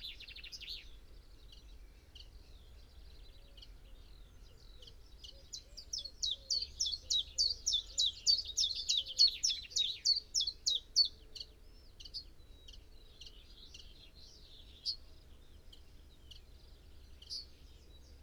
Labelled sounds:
Common Chiffchaff (Phylloscopus collybita)